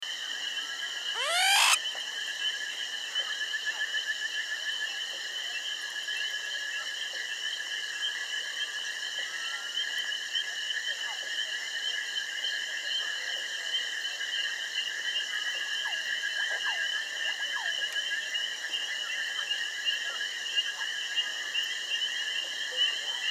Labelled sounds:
Crowned Lapwing (Vanellus coronatus)
- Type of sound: call
- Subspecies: coronatus
- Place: Kimbale, east of Lilongwe, Lilongwe, Central Region, Malawi
- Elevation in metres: 1000
- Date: 2015-12-11 20:40